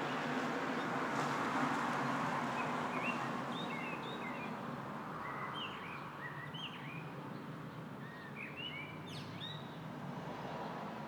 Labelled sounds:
Common Blackbird (Turdus merula)
- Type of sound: song